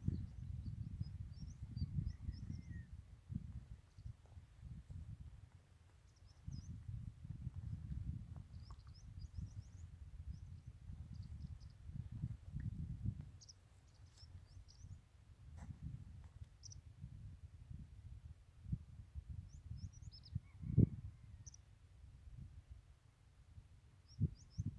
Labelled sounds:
Horned Lark (Eremophila alpestris)